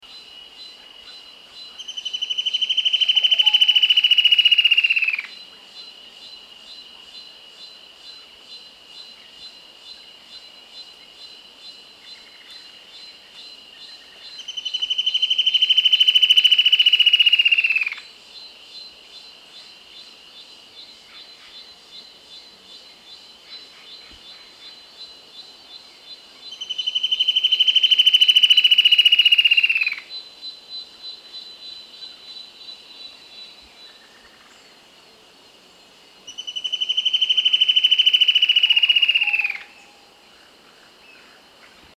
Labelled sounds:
White-browed Antbird (Myrmoborus leucophrys)
- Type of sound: song
- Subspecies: angustirostris
- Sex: male
- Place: Amajari, State of Roraima, Brazil
- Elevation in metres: 130
- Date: 2019-02-06 07:00